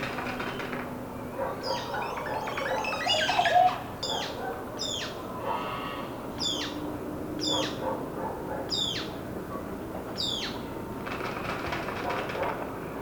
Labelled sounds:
Montezuma Oropendola (Psarocolius montezuma)
- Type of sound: song